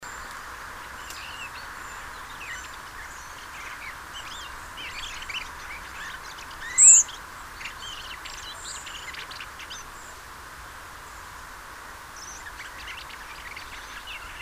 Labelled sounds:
Redwing (Turdus iliacus)
- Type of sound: subsong
- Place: Kępa Tarchomińska, Warsaw, Poland
- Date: 2012-11-04 17:00
- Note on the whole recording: call and subsong, autumn